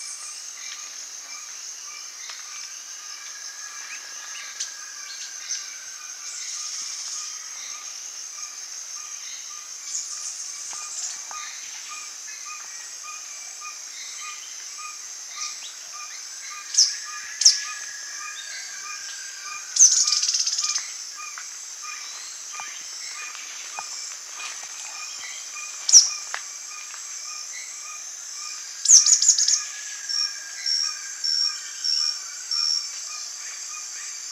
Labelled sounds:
White-eyed Stipplethroat (Epinecrophylla leucophthalma)